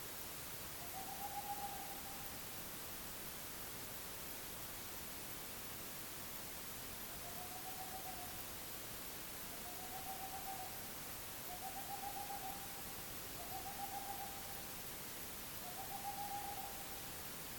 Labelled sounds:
Boreal Owl (Aegolius funereus)